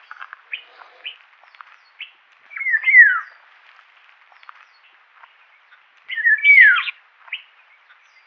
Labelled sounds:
African Golden Oriole (Oriolus auratus)
- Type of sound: song
- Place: Canghungo, Cacheu, Guinea-Bissau
- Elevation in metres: 20
- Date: 2020-01-12 10:33